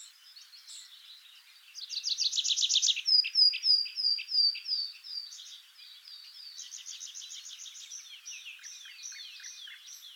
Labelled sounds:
Tree Pipit (Anthus trivialis)
- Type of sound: song